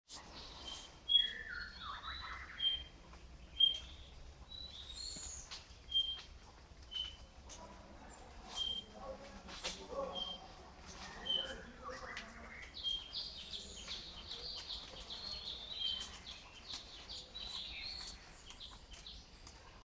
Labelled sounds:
Black-backed Forktail (Enicurus immaculatus)
- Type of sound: call
- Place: Daunne, Nawalparasi, Nepal
- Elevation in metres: 650
- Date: 2017-03-17 07:32